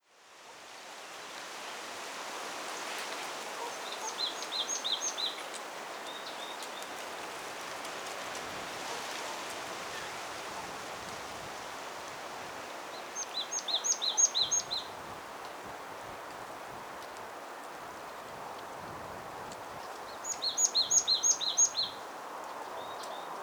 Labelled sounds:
Marsh Tit (Poecile palustris)
- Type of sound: call, drumming, song
- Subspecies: italicus
- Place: Mercantour National Park (near Breil-sur-Roya), Alpes-Maritimes, Provence-Alpes-Côte d'Azur, France
- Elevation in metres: 650
- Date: 2015-04-05 12:00